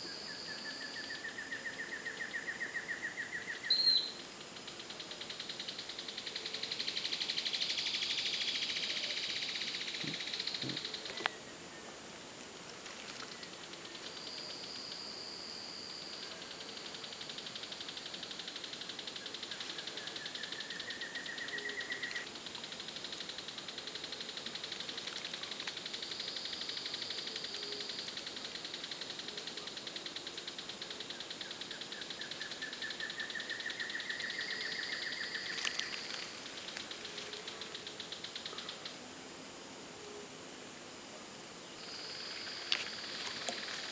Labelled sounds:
Olivaceous Woodcreeper (Sittasomus griseicapillus)